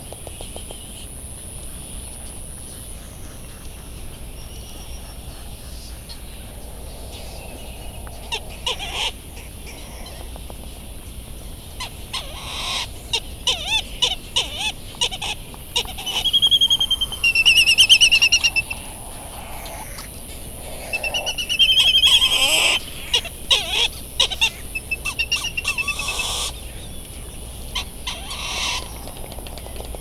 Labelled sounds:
Bonin Petrel (Pterodroma hypoleuca)